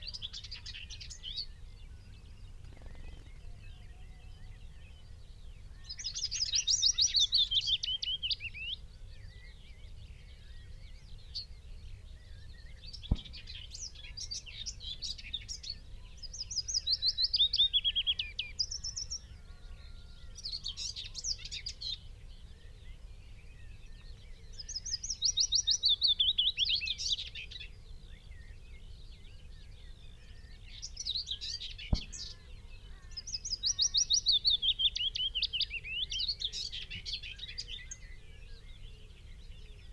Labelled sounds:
Willow Warbler (Phylloscopus trochilus)
- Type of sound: song